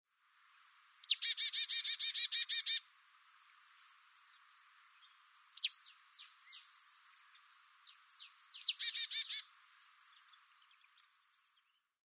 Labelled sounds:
Marsh Tit (Poecile palustris)
- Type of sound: call
- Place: Engelenberg Z, Meijendel, Wassenaar, ZH, Netherlands
- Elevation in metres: 11
- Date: 2014-02-17 12:15